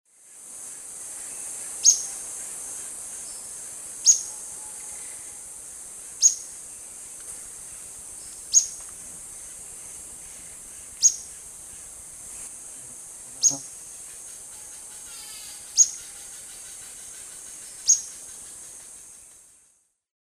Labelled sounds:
Plain Xenops (Xenops minutus)
- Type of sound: call
- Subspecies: obsoletus
- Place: Pastaza: Kapawi area, left bank Río Pastaza, Ecuador
- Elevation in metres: 250